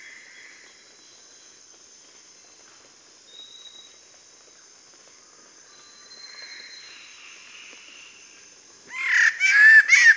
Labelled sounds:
Standardwing (Semioptera wallacii)
- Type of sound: song